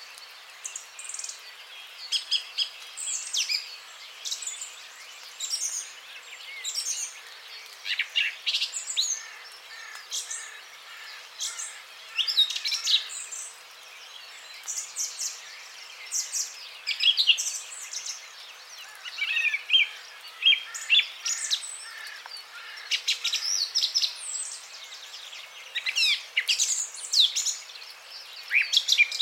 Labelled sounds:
Song Thrush (Turdus philomelos)
- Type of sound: song